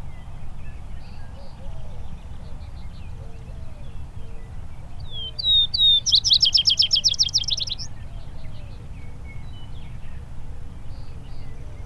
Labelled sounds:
Vesper Sparrow (Pooecetes gramineus)
- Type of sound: song